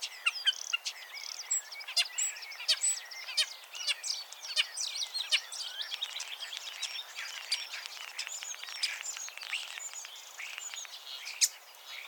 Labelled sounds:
Common Starling (Sturnus vulgaris)